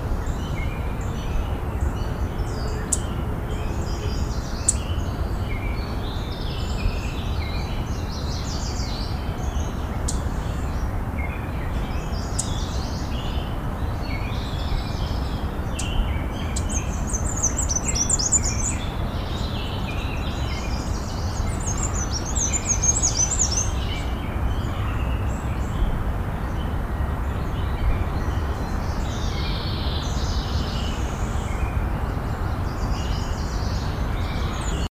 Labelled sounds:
Black-and-white Warbler (Mniotilta varia)
- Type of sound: call